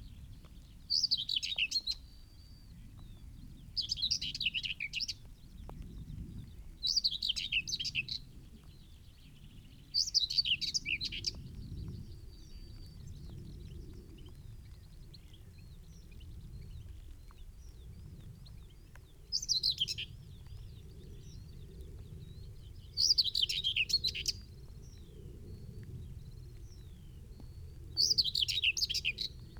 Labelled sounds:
Common Whitethroat (Curruca communis)
- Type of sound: song